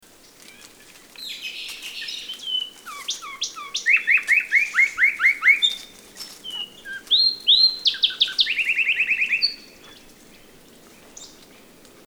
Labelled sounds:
Banded Wren (Thryophilus pleurostictus)
- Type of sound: song
- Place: Cañon del Sumidero, Chiapas, Mexico
- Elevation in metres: 1200
- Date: 2015-03-21 07:05